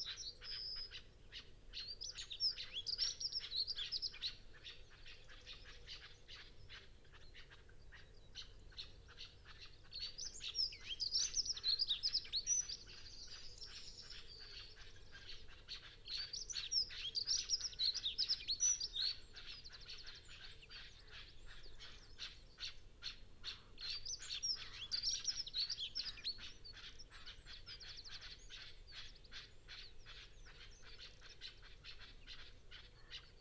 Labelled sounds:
Red-legged Partridge (Alectoris rufa)
- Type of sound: call